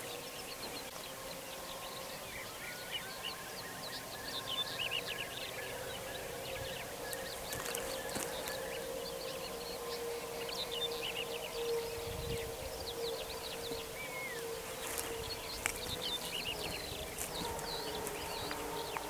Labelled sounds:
Red-headed Bunting (Emberiza bruniceps)
- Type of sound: song